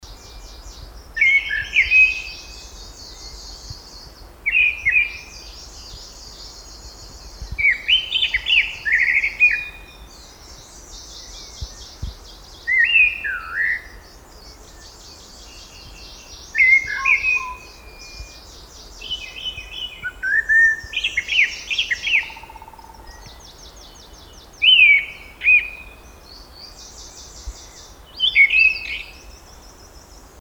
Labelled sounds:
Chinese Thrush (Turdus mupinensis)
- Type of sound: song
- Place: Wuling Shan Nature Reserve, Hebei Province, China
- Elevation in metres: 1530
- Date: 2011-06-01 06:38